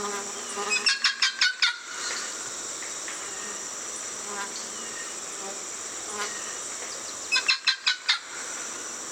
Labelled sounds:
Red-throated Caracara (Ibycter americanus)
- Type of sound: song
- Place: Roura, Roche Tablon, French Guiana
- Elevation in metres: 40
- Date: 2022-11-01 09:00